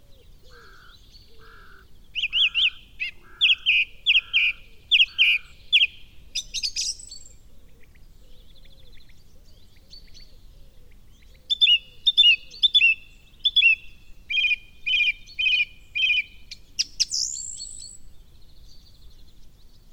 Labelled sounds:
Song Thrush (Turdus philomelos)
- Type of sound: song